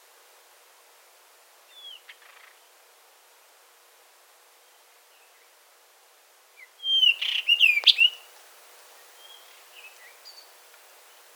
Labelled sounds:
Little Rock Thrush (Monticola rufocinereus)
- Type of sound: song